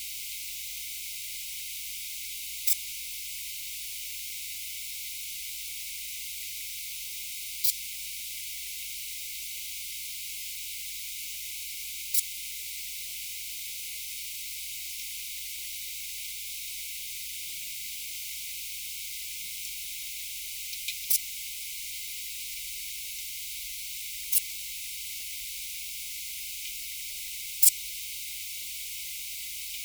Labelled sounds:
Maquis Bush-cricket (Rhacocleis silvestrii)
- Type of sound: calling song